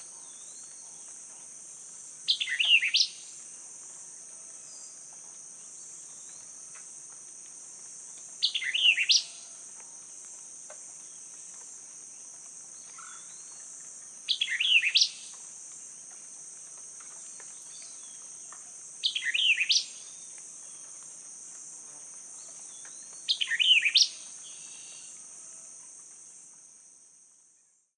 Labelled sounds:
White-eyed Vireo (Vireo griseus)
- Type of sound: song